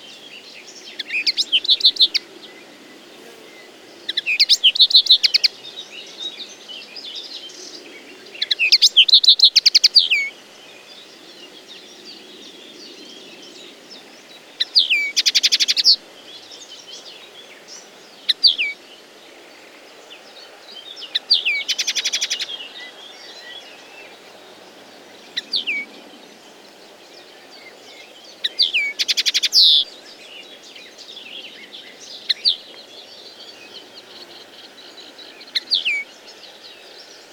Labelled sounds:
Common Linnet (Linaria cannabina)
- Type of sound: song